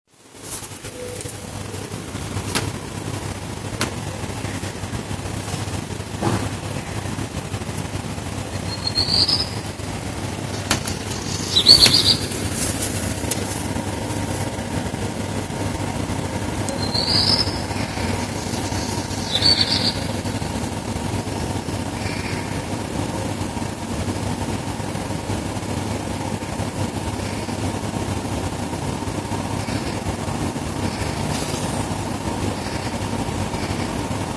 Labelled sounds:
Black Redstart (Phoenicurus ochruros)
- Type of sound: song
- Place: Paris, Île-de-France, France
- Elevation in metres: 30
- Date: 2020-06-03 06:00